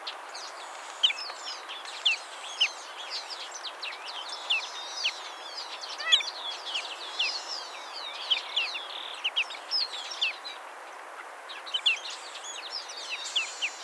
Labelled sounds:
Lesser Yellowlegs (Tringa flavipes)